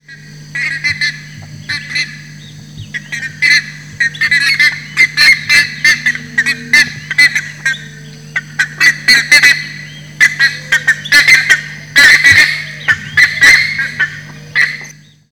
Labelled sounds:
Buff-necked Ibis (Theristicus caudatus)
- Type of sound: song
- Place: Region of Mutum River, Barão de Melgaço, MT, Brazil
- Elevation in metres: 135
- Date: 2008-05-16